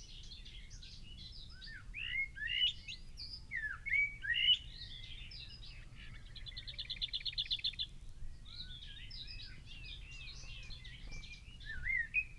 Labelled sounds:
Common Blackbird (Turdus merula)